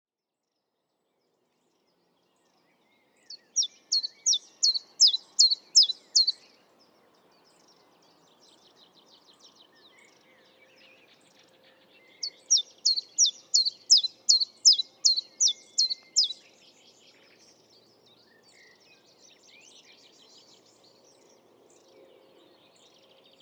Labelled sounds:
Common Chiffchaff (Phylloscopus collybita)
- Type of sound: song
- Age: adult
- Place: Arrondissement de Parthenay (near Saurais), Deux-Sèvres, Nouvelle-Aquitaine, France
- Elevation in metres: 190
- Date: 2024-04-11 08:06